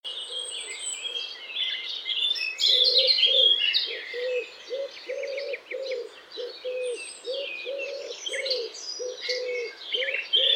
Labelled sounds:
Eurasian Blackcap (Sylvia atricapilla)
- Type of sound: song
- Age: adult
- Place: Geel, Antwerpen, Vlaanderen, Belgium
- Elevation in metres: 20
- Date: 2020-04-27 18:45